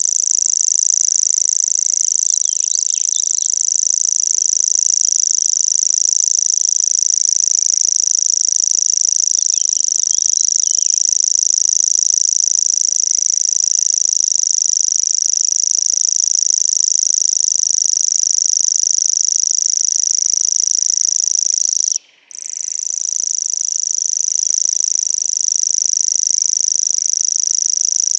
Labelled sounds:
Common Grasshopper Warbler (Locustella naevia)
- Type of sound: song